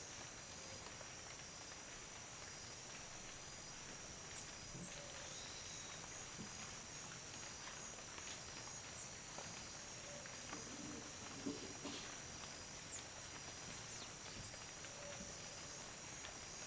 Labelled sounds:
Blue Dacnis (Dacnis cayana)